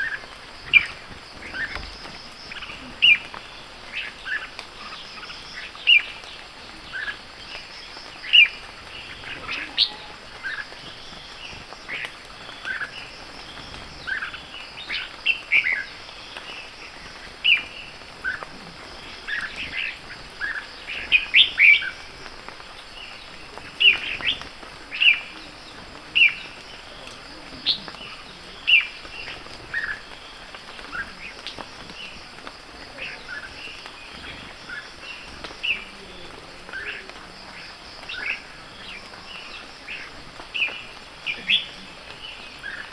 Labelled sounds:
Red-whiskered Bulbul (Pycnonotus jocosus)
- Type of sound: song